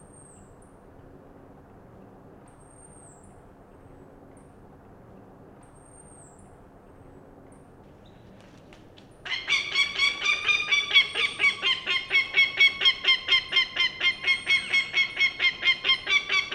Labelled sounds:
Northern Goshawk (Accipiter gentilis)
- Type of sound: call